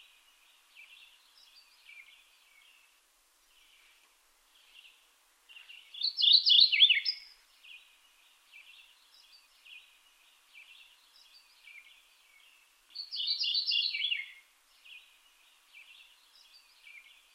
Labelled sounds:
Mourning Warbler (Geothlypis philadelphia)
- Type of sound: song